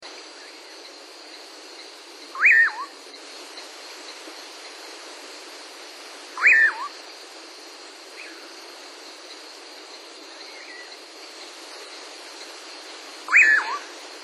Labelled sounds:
Pauraque (Nyctidromus albicollis)
- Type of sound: song
- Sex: male
- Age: adult
- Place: RPPN Santa Fé, Tanque d'Arca, State of Alagoas, Brazil
- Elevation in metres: 360
- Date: 2009-07-22 20:00